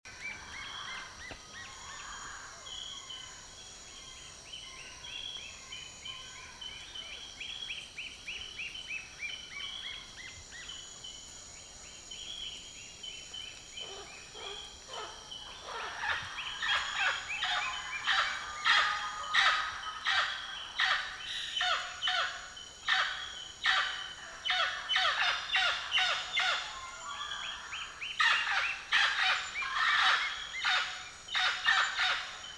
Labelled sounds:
Southern Mealy Amazon (Amazona farinosa)
- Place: PNN Chiribiquete, cunaré- Amú, Colombia
- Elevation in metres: 350
- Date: 2001-01-02